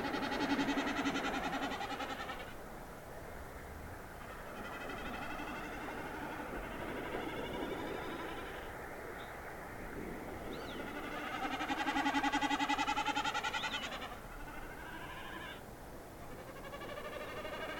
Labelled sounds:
Common Snipe (Gallinago gallinago)